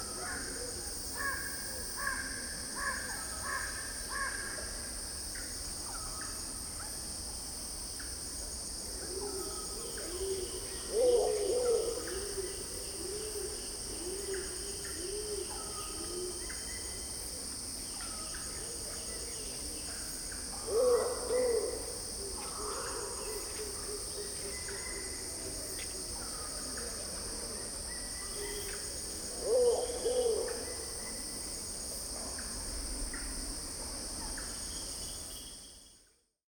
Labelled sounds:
Wompoo Fruit Dove (Ptilinopus magnificus)
- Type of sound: song